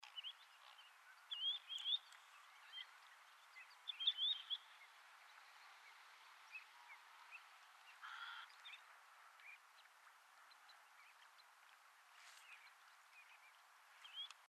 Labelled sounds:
Semipalmated Plover (Charadrius semipalmatus)
- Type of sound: call
- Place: San José del Cabo, Los Cabos, Baja California Sur, Mexico
- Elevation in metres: 20
- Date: 2019-02-22 09:38
- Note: calls from a flock of about 30 birds in flight